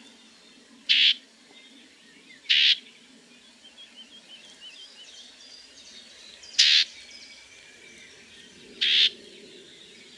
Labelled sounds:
Common Whitethroat (Curruca communis)